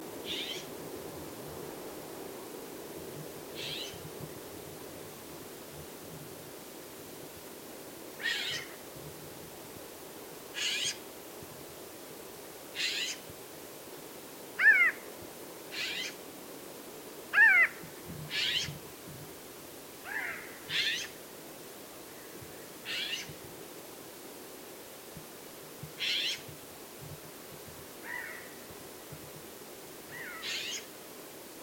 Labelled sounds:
Woodhouse's Scrub Jay (Aphelocoma woodhouseii)
- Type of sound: call
- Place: Grandview Campground, White Mountains, Inyo County, California, United States
- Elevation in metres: 2600
- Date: 2015-07-12 15:19
- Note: Woodhouse western scrub jay. Recorded in an area with extensive pinyon pine and juniper. Same original audio file and birds as in XC256783 but for this cut I cropped it emphasize the woodhouse western scrub jays. Equipment: Olympus LS-10S, Telinga 22 inch dish, and a Sennheiser ME62 microphone. Modifications to the file: cropped